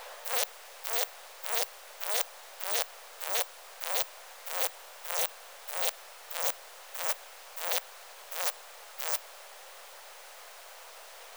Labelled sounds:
Orbelicos Bright Bush-cricket (Poecilimon orbelicus)
- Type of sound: calling song
- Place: Kavalla, Pangaion mountains, Greece
- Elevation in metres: 1100
- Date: 1980-07-11